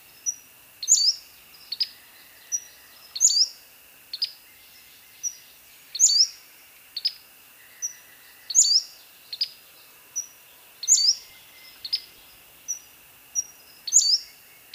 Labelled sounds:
Pacific-slope Flycatcher (Empidonax difficilis)
- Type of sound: dawn song